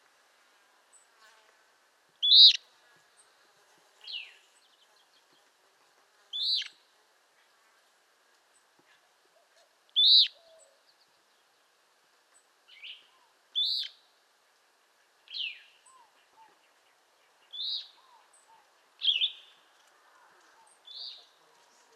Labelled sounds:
Western Wood Pewee (Contopus sordidulus)